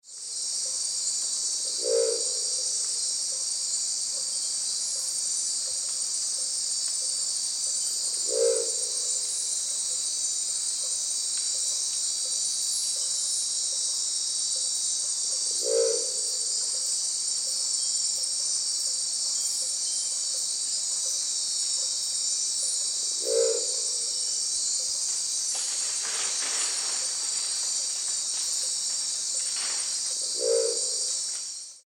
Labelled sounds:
Crested Owl (Lophostrix cristata)
- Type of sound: song
- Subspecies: stricklandi
- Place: Mana, Acarouany river, French Guiana
- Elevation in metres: 5
- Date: 2009-01-04
- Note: natural recording ; first hour after sunset